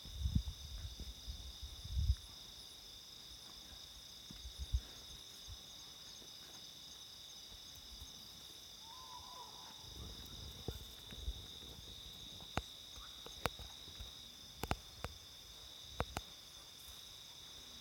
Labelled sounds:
Spot-bellied Eagle-Owl (Bubo nipalensis)
- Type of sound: call